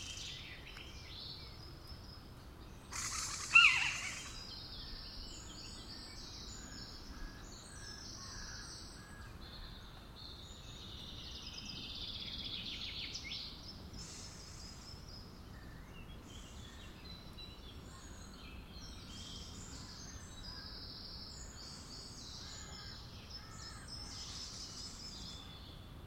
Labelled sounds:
Common Buzzard (Buteo buteo)
- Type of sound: call